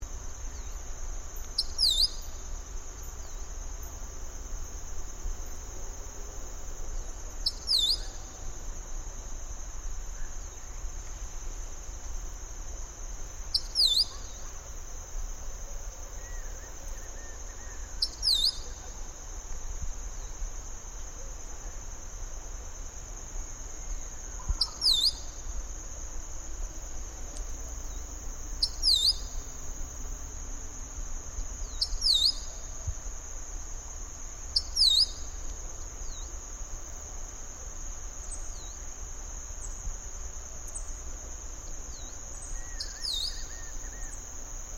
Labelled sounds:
Spot-tailed Nightjar (Hydropsalis maculicaudus)
- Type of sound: song
- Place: Do Prata stream, Palmas, Tocantins, Brazil
- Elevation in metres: 240
- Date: 2010-08-04 18:01
- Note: Recording made in a wetland (vereda) of Prata stream near Lajeado dam